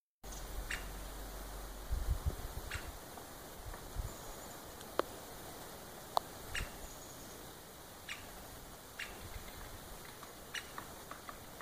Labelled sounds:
American Three-toed Woodpecker (Picoides dorsalis)
- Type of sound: call
- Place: Silver City, Grant County, New Mexico, United States
- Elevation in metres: 2500
- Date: 2015-09-28 18:30